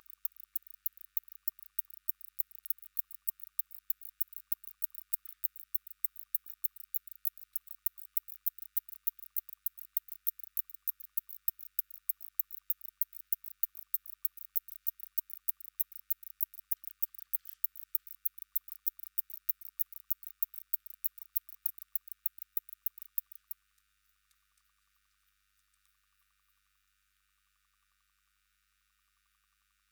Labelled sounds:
Hvar Saw Bush-cricket (Barbitistes kaltenbachi)
- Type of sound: ? calling song
- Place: Dalmatien, Island of Hvar, Bogomolje (Likova Glava) (16° 59' E, 43° 9' N), coll. M. & K.-G. Heller, location:, Croatia
- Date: 2006-06-09